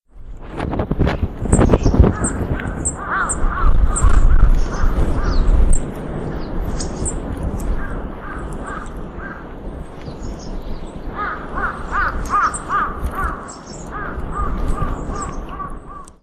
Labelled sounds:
Hawfinch (Coccothraustes coccothraustes)
- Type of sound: call
- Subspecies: japonicus
- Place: Shukunitai Forest, Nemuro, Hokkaido Prefecture, Japan
- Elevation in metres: 30
- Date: 2013-03-23 15:00